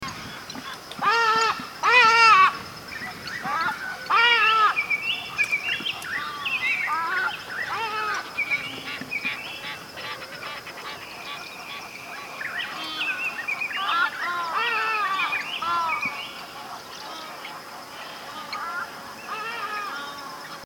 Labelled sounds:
Hadada Ibis (Bostrychia hagedash)
- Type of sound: call
- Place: Lake Manyara National Park, road loop to lake, Babati, Arusha, Tanzania
- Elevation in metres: 950
- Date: 2017-10-31 07:54